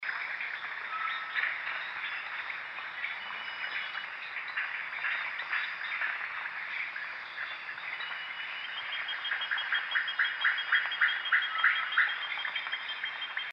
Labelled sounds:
Solitary Tinamou (Tinamus solitarius)
- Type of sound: song
- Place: Estação Ecológica de Murici, Murici, Alagoas, Brazil
- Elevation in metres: 580
- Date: 2007-04-16 17:29
- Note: DCB 575-15d